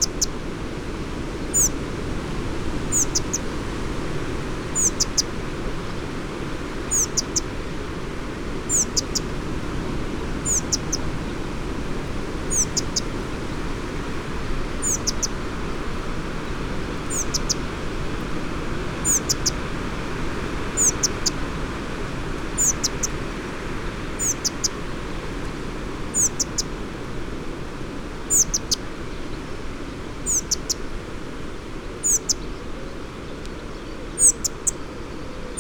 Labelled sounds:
Spotted Flycatcher (Muscicapa striata)
- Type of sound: song